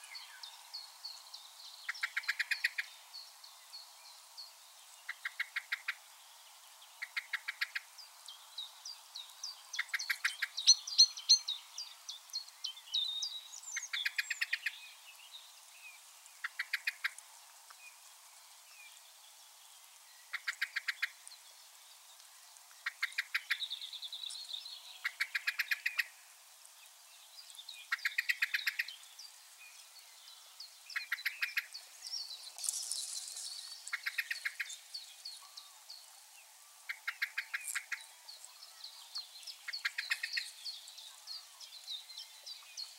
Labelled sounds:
Common Blackbird (Turdus merula)
- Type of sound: call